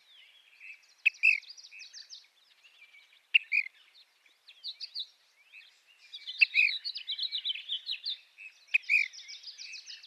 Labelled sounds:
Ash-throated Flycatcher (Myiarchus cinerascens)
- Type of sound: call